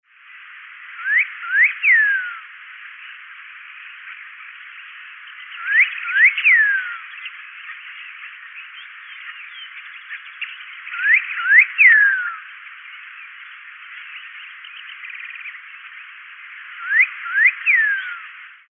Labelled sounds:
Blue-grey Saltator (Saltator coerulescens)
- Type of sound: song
- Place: Otamendi, Campana, Buenos Aires, Argentina
- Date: 2001-11-21